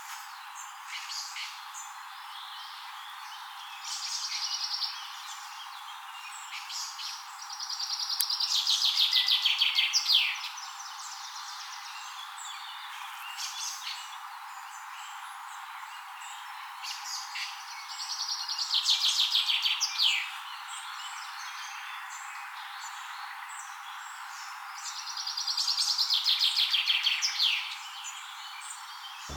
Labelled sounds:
Common Chaffinch (Fringilla coelebs)
- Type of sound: song